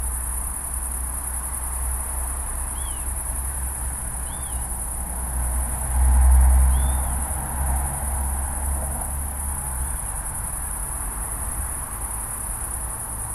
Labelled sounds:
Northern Lapwing (Vanellus vanellus)
- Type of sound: nocturnal flight call
- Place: Saint-Avertin, Indre-et-Loire, Centre-Val de Loire, France
- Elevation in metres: 80
- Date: 2020-07-12 23:44